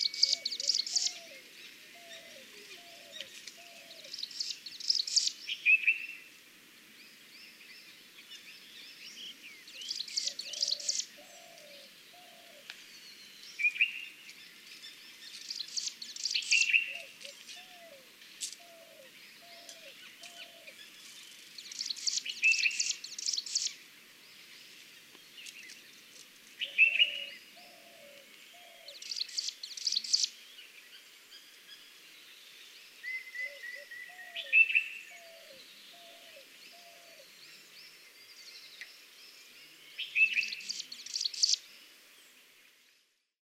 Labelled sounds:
Himalayan Prinia (Prinia crinigera)
- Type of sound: song